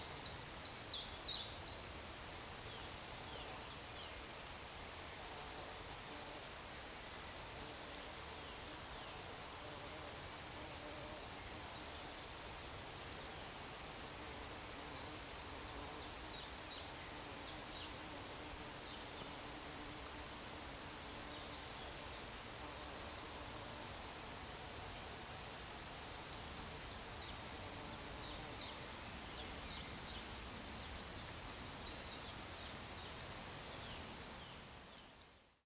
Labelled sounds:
Common Chiffchaff (Phylloscopus collybita)
- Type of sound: song